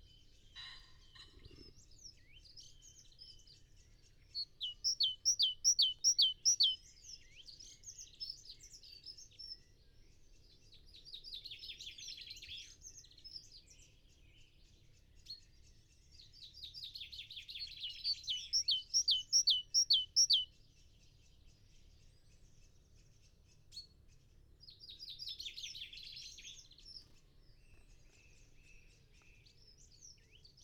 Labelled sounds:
Great Tit (Parus major)
- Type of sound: song